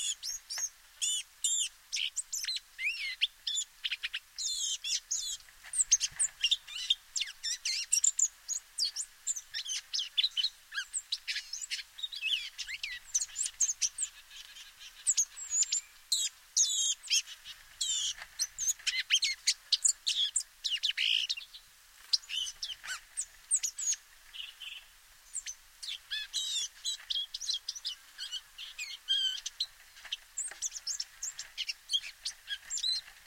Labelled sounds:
Blue-grey Gnatcatcher (Polioptila caerulea)
- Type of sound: song